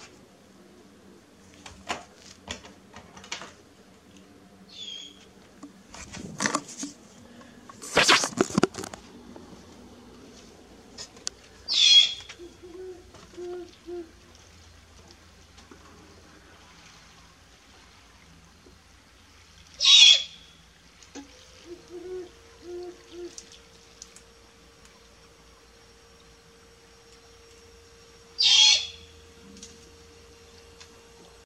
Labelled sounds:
Great Horned Owl (Bubo virginianus)